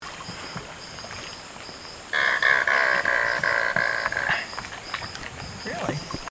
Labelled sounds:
Anhinga (Anhinga anhinga)
- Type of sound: call
- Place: Cristalino Jungle Lodge, Alta Floresta, Mato Grosso, Brazil
- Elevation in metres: 260
- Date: 2018-10-12 08:30
- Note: About 20ft away along edge of river